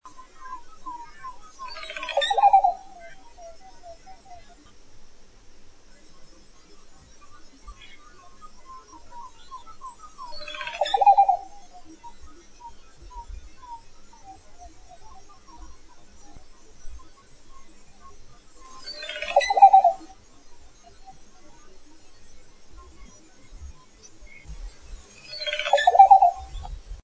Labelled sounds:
Olive Oropendola (Psarocolius bifasciatus)
- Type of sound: song
- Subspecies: yuracares
- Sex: male
- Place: Camp Site Sepriato2, Cusco, coordinates-11.49, -72.47, Peru
- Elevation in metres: 400
- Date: 2007-07-16 07:00
- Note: Solitary male singing and displaying in upper branches of emergent Simaruba amara tree. Callicebus brunnescens monkeys in background